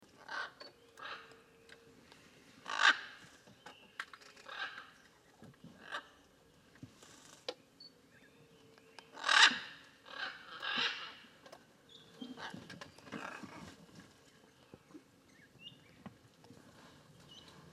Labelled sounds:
Military Macaw (Ara militaris)
- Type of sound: call
- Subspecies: mexicanus
- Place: Panuco Road, Sinaloa, Mexico
- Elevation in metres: 600
- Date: 2019-04-19 08:42
- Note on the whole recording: six birds calling while feeding on seed pods; interval altered at 8:22, 11:44, and 12:07; or A. m. sheffleri